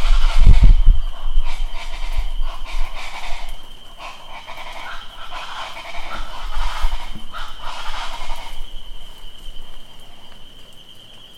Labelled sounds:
Colombian Chachalaca (Ortalis columbiana)
- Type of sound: song